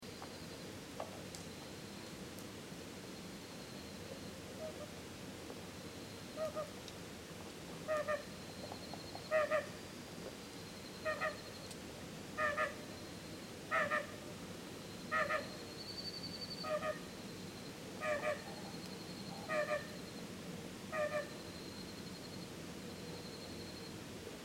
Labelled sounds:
Bronze-winged Courser (Rhinoptilus chalcopterus)
- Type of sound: call
- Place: Hoedspruit, South Africa
- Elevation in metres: 550
- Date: 2019-05-22 00:30
- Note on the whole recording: Recorded off our deck at 3am